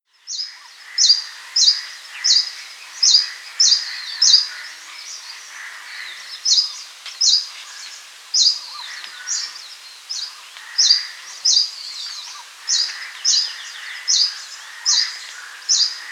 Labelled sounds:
Hume's Leaf Warbler (Phylloscopus humei)
- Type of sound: call
- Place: Doi Pha Hom Pok National Park (Doi Lang East), Thailand
- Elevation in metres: 1800
- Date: 2020-12-18 06:45